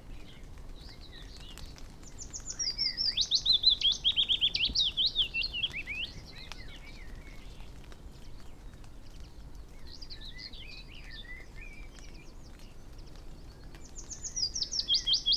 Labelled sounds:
Willow Warbler (Phylloscopus trochilus)
- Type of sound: song